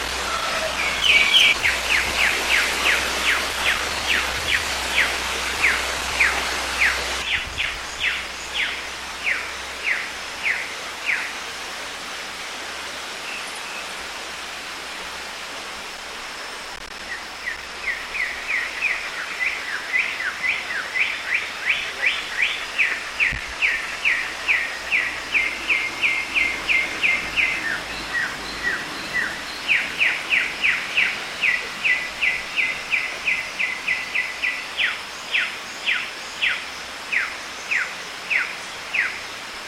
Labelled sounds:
Olive Tanager (Chlorothraupis frenata)
- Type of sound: song
- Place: Cordillera Escalera, San Martin, Peru
- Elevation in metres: 1100
- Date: 2014-05-19 08:30
- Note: Near a creek